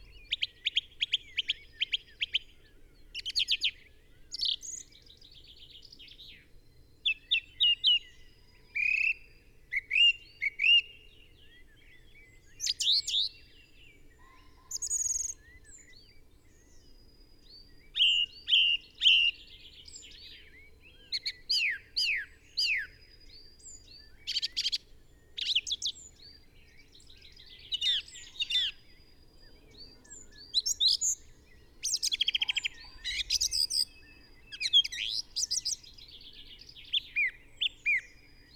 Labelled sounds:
Song Thrush (Turdus philomelos)
- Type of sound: song